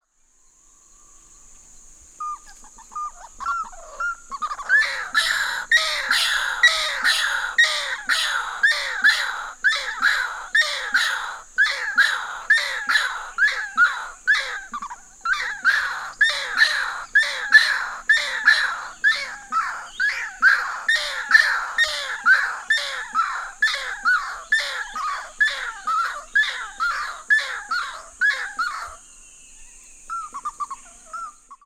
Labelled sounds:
Pale-vented Bush-hen (Amaurornis moluccana)
- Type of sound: song
- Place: Biboohra, Mareeba Shire, Queensland, Australia
- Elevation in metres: 380
- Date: 2013-01-13 07:00